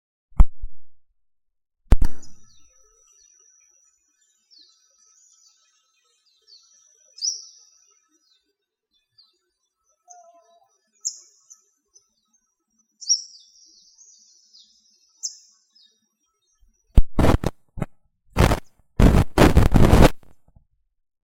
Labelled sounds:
Olive-backed Sunbird (Cinnyris jugularis)
- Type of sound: call
- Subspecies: infrenatus
- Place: Ambeua, Kaledupa Island, Wakatobi Regency, South East Sulawesi, Indonesia
- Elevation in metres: 0
- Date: 2007-09-01 07:00